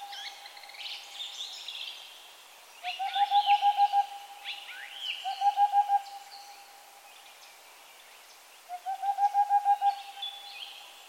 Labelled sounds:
Boreal Owl (Aegolius funereus)
- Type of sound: song